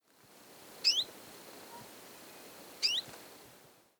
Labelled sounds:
Common Chiffchaff (Phylloscopus collybita)
- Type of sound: alarm call
- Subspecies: collybita
- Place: Murat-sur-Vèbre, Tarn, Occitanie, France
- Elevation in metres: 1100
- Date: 2017-08-30 10:15